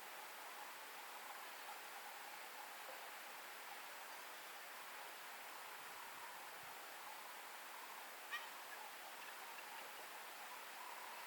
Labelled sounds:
Mocking Cliff Chat (Thamnolaea cinnamomeiventris)